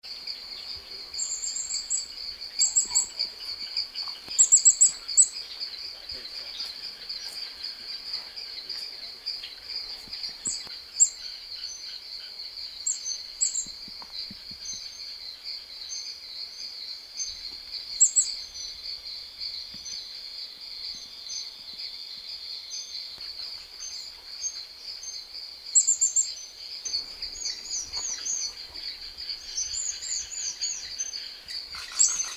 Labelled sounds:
Common Sunbird-Asity (Neodrepanis coruscans)
- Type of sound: song
- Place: Mananara Lodge, Anjozorobe, Madagascar
- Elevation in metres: 1300
- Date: 2013-12-15 07:30